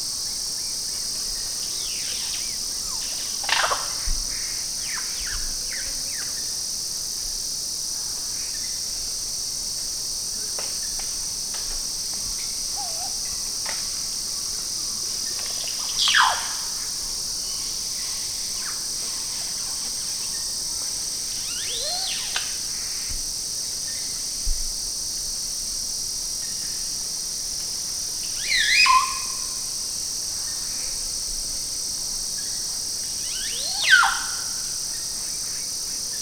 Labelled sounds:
Casqued Oropendola (Cacicus oseryi)
- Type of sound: song